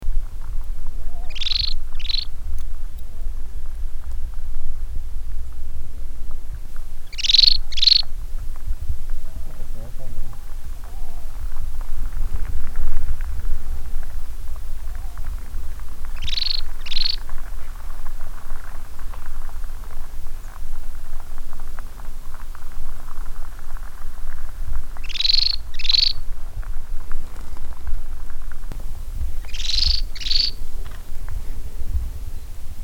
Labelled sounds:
Puna Canastero (Asthenes sclateri)
- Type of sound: call
- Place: Anexo de Cacayaco, Chiguata., Peru
- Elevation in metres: 3600
- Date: 2013-11-29 13:00
- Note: In the morning several individuals making the same call, sometimes with two or three notes. Individuals singing at ground level and sometimes perched on rocks. Habitat: pajonal